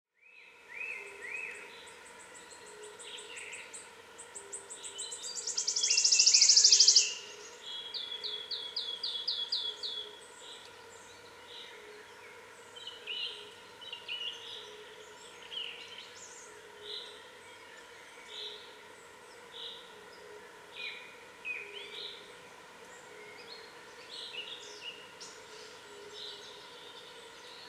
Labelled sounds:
Wood Warbler (Phylloscopus sibilatrix)
- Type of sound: song
- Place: Dol's'k, Lyubeshivs'kyi district, Volyn Oblast, Ukraine
- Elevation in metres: 140
- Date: 2023-05-15 20:00